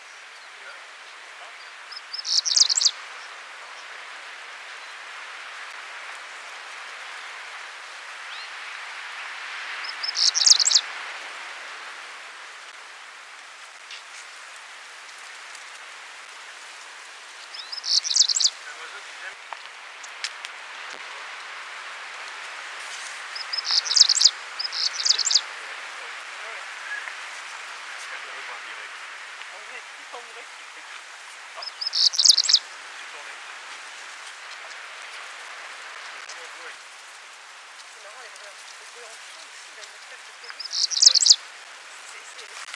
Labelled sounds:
Cinnamon-breasted Bunting (Emberiza tahapisi)
- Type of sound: song
- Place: Sindia (near Popenguine), Mbour, Thiès Region, Senegal
- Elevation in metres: 0
- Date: 2023-01-30 16:00